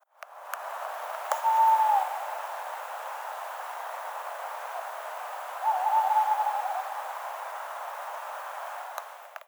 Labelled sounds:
Tawny Owl (Strix aluco)
- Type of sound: song
- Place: Parque das Quintas das Conchas e dos Lilases, Lisbon, Lisboa, Portugal
- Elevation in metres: 90
- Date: 2019-04-18 22:45
- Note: A high-pass/low-filter effect was applied, with a cutoff at 600 Hz. Otherwise, the record was just trimmed before the start and after the end of the full song. The bird was heard from around 20-30 m height above the ground, from within a group of eucalyptus trees lined along a wall of the Quinta dos Lilases park, a woodland area (mostly exotic species, such as Eucalyptus sp., Platanus occidentalis and Cupressus lusitanica , among others) surrounded by urban development